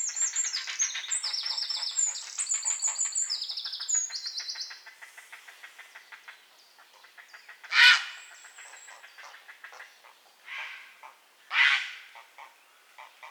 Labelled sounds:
Grey Heron (Ardea cinerea)